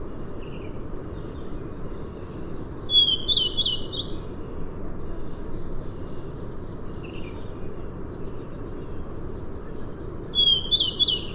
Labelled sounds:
Rusty-tailed Flycatcher (Ficedula ruficauda)
- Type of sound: song